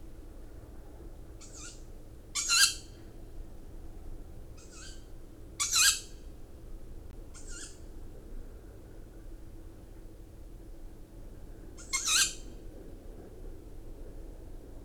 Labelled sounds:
Tawny Owl (Strix aluco)
- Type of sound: call
- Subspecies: sylvatica
- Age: juvenile
- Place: Ryedale District (near Helperthorpe), North Yorkshire, England, United Kingdom
- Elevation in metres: 80
- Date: 2012-08-03 23:23
- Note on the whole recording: Tawny owl calls ... not filtered ... parabolic ... pair of fledglings calling